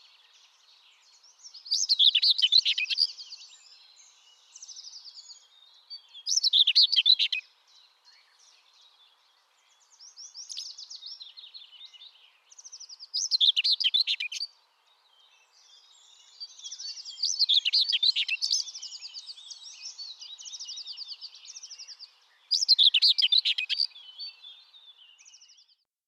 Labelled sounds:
Common Whitethroat (Curruca communis)
- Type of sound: song